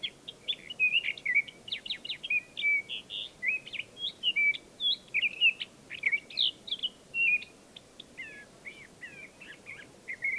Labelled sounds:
Sage Thrasher (Oreoscoptes montanus)
- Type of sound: song